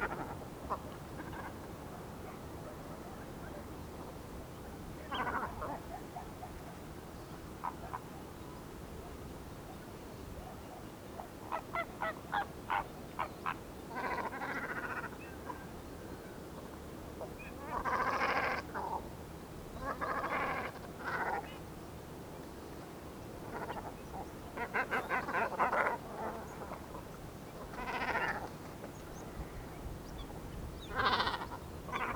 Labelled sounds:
Great Cormorant (Phalacrocorax carbo)
- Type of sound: call